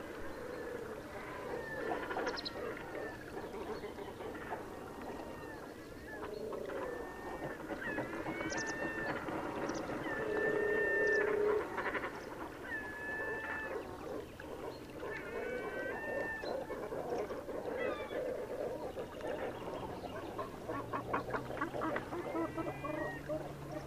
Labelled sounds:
Great Cormorant (Phalacrocorax carbo)
- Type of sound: call